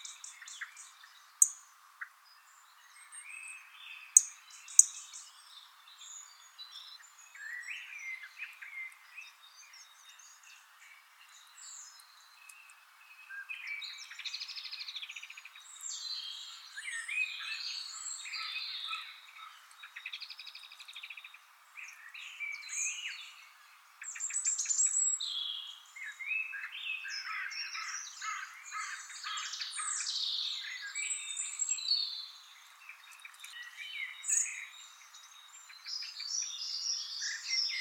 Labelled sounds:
European Robin (Erithacus rubecula)